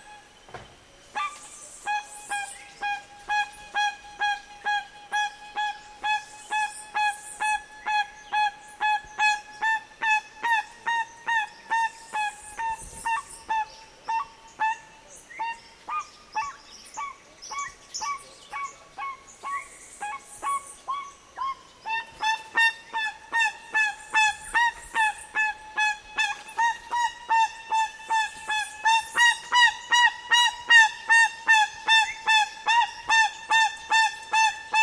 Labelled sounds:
Crested Guan (Penelope purpurascens)
- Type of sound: alarm call